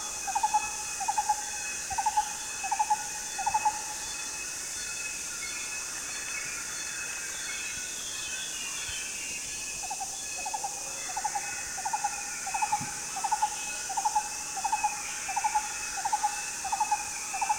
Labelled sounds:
Green-eared Barbet (Psilopogon faiostrictus)
- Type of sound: song